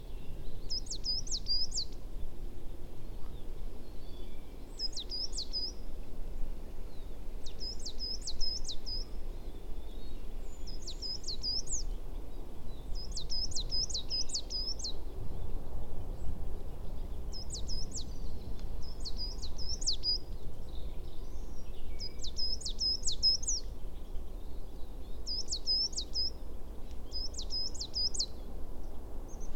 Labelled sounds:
Coal Tit (Periparus ater)
- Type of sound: song
- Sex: male
- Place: Arrondissement d’Ath (near Beloeil), Hainaut, Wallonia, Belgium
- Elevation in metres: 80
- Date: 2022-02-27 11:00
- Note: Unedited recording for comparison with XC704809 ( MixPre 3 + parabola Telinga Pro 5PIP), Mixpre 3 + AudioTechnica AT4025